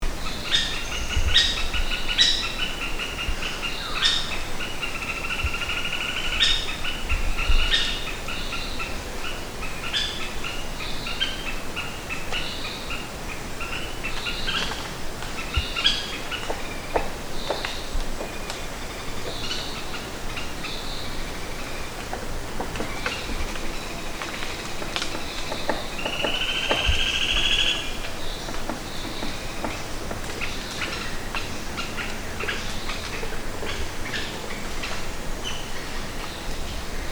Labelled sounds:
Orange-backed Woodpecker (Reinwardtipicus validus)
- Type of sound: call
- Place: Mount Kinabalu, Sabah, Borneo, Malaysia
- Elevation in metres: 1700